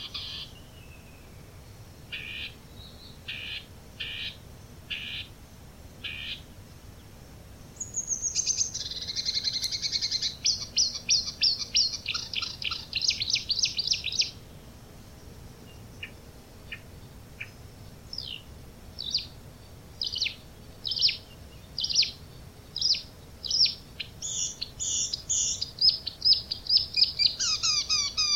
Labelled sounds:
Marsh Warbler (Acrocephalus palustris)
- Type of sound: song